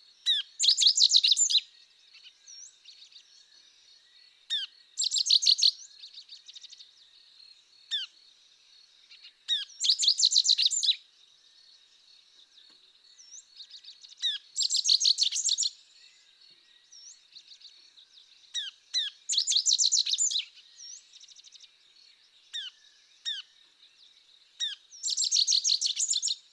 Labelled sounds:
Rufous-crowned Sparrow (Aimophila ruficeps)
- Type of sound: song